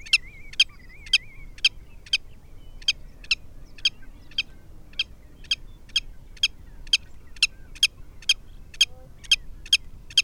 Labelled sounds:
Willet (Tringa semipalmata)